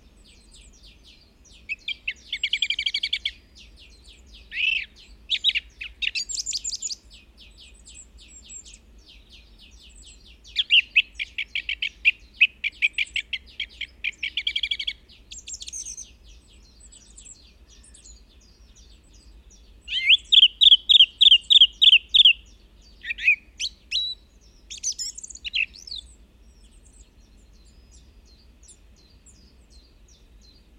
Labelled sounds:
Song Thrush (Turdus philomelos)
- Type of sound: song